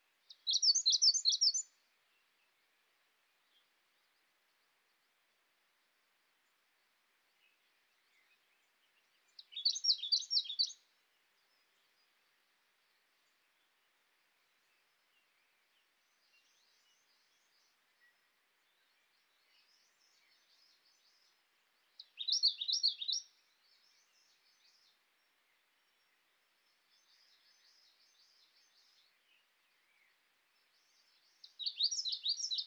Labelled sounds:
Alström's Warbler (Phylloscopus soror)
- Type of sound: song